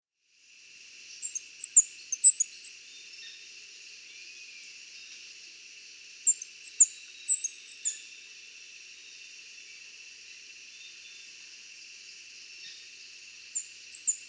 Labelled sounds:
Orange-billed Sparrow (Arremon aurantiirostris)
- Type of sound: song
- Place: Carara NP area, Puntarenas, Costa Rica
- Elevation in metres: 10
- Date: 2010-03-23 08:50
- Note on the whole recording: (Background: Black-hooded Antshrike)